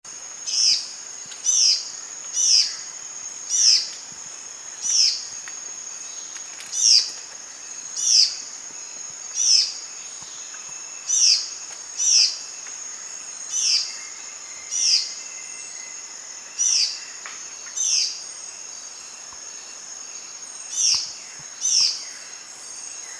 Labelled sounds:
Tawny-faced Gnatwren (Microbates cinereiventris)
- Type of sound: call
- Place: Cerro Pirre (middle), Panama
- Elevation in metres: 600
- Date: 2016-12-13